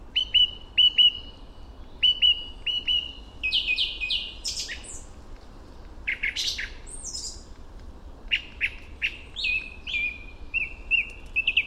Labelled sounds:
Song Thrush (Turdus philomelos)
- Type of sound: song
- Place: Valle du gesvres entre pont de forges et Pont de la Verriere, La Chapelle-sur-Erdre, Loire-Atlantique, Pays de la Loire, France
- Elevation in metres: 10
- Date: 2016-01-10 09:30